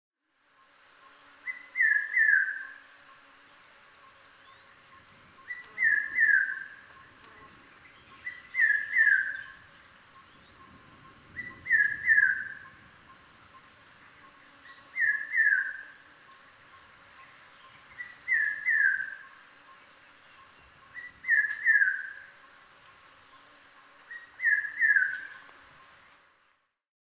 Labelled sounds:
Olive Long-tailed Cuckoo (Cercococcyx olivinus)
- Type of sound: song
- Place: Mad Man's crossing, Jimbe drainage, North-western province, Zambia
- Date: 2019-09-22 16:30